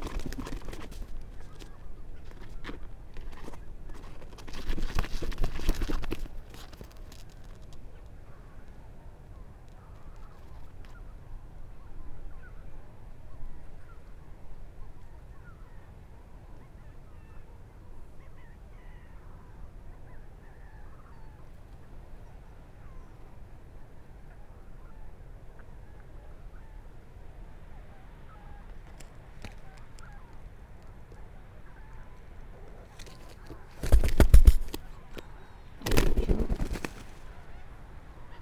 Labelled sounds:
Manx Shearwater (Puffinus puffinus)